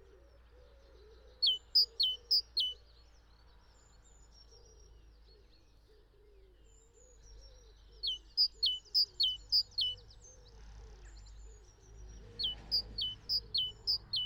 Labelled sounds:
Great Tit (Parus major)
- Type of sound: song